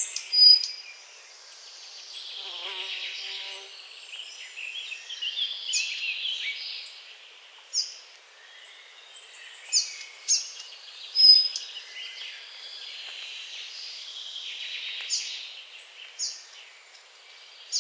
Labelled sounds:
Collared Flycatcher (Ficedula albicollis)